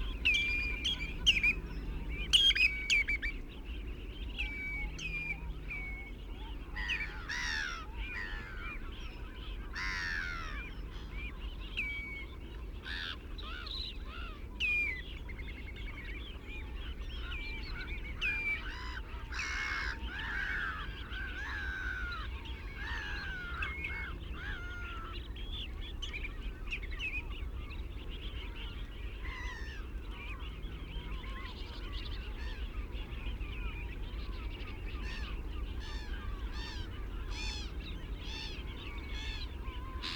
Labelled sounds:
Black-headed Gull (Chroicocephalus ridibundus)
- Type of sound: call